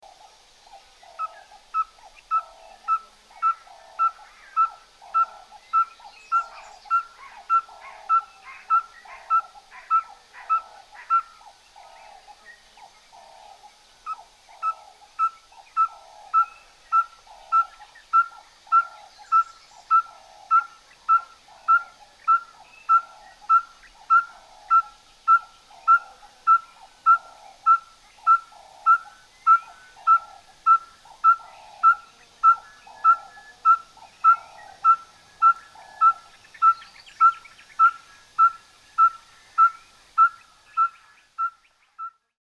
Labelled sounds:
Yellow-fronted Tinkerbird (Pogoniulus chrysoconus)
- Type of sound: song
- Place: Masuku Lodge, Choma, Southern, Zambia
- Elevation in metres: 1200
- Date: 2022-10-22 07:00
- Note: recording fades out mid song